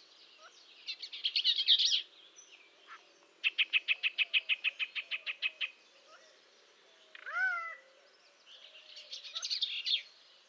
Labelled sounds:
Gambel's Quail (Callipepla gambelii)